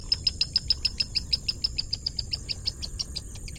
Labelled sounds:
Northern Jacana (Jacana spinosa)
- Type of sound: call
- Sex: male
- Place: Cosoleacaque, Veracruz, Mexico
- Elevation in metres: 10
- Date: 2016-08-18 08:00